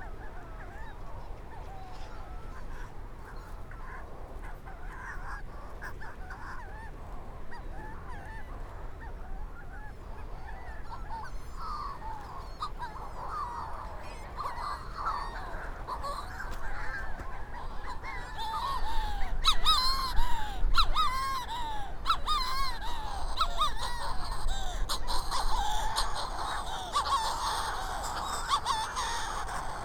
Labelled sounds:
Manx Shearwater (Puffinus puffinus)